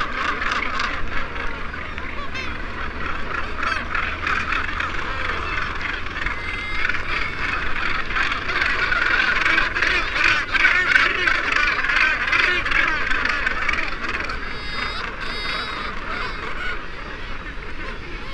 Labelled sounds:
Northern Gannet (Morus bassanus)